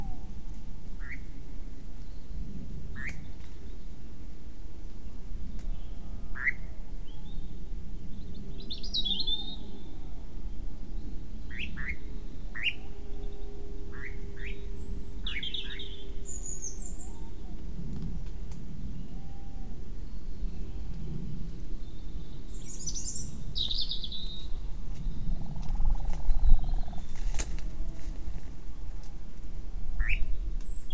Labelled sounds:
European Nightjar (Caprimulgus europaeus)
- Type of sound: call, flight call, Partial song
- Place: Bishops Wood, near Chipnall, Shropshire/Staffordshire, England, United Kingdom
- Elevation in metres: 140
- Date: 2022-06-07 21:30